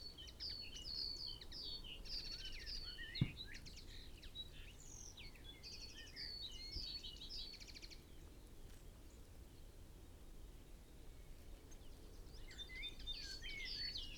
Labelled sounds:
Coal Tit (Periparus ater)